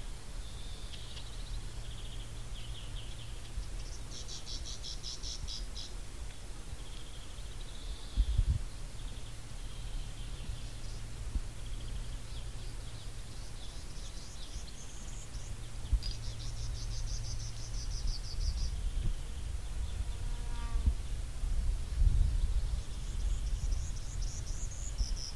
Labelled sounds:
Cyprus Wheatear (Oenanthe cypriaca)
- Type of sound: call, song
- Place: Baths of Aphrodite, Cyprus
- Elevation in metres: 60
- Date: 2018-04-02 09:00